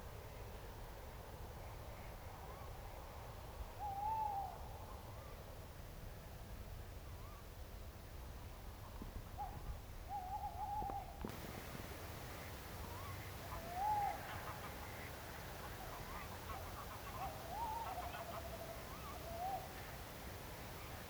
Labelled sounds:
Tawny Owl (Strix aluco)
- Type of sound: call, duet, song
- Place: Bratislava, Bratislava IV, Bratislava Region, Slovakia
- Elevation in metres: 140
- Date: 2023-02-12 18:00